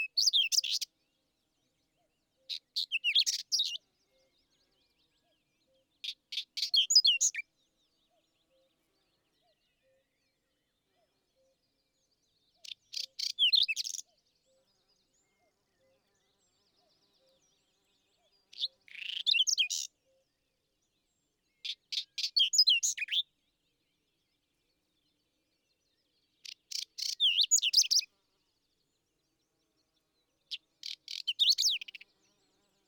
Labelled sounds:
Whinchat (Saxicola rubetra)